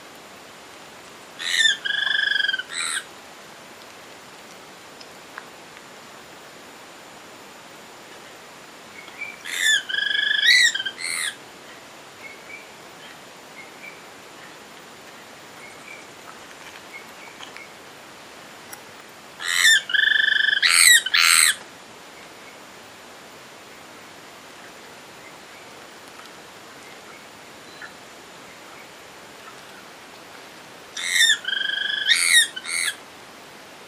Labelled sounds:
Swainson's Flycatcher (Myiarchus swainsoni)
- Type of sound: song
- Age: adult
- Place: Santa Rita do Novo Destino, Goiás, Chácara Jayrson, Brazil
- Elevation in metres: 500
- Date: 2020-07-24 9:17